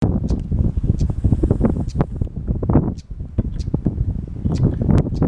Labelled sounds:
Marmora's Warbler (Curruca sarda)
- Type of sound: alarm call
- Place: M. Limbara-Sardinia Region, Italy
- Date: 2011-07-21 14:00
- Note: An alarmed individual hopping in a bush